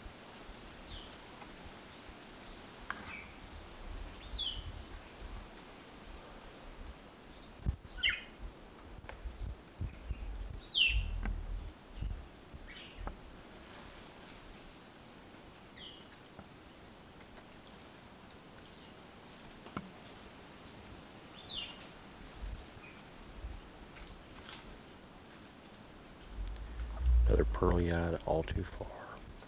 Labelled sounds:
Pearly-eyed Thrasher (Margarops fuscatus)
- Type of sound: song